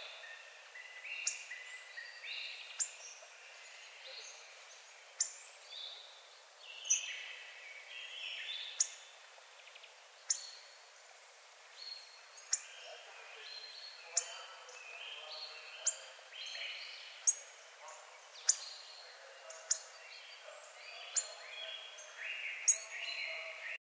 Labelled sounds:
Hawfinch (Coccothraustes coccothraustes)
- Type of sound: call